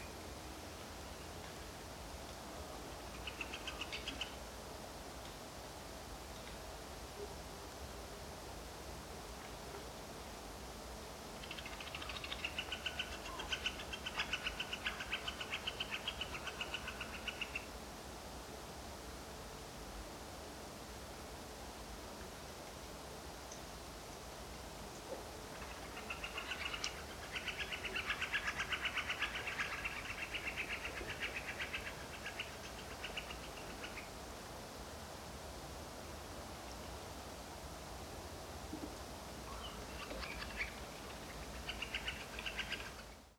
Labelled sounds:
White-backed Woodpecker (Dendrocopos leucotos)
- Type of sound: call